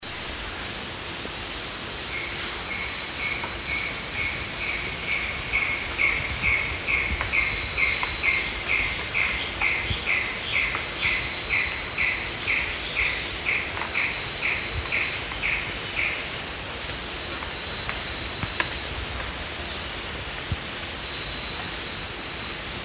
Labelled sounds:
Long-tailed Tapaculo (Scytalopus micropterus)
- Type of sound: song
- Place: Morona-Santiago: w-slope Cord. de Cutucú, Ecuador
- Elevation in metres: 1650
- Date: 2002-08-19 07:10